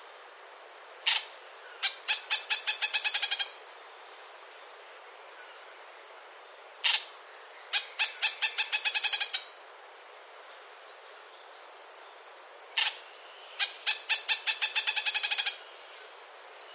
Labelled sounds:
Lineated Foliage-gleaner (Syndactyla subalaris)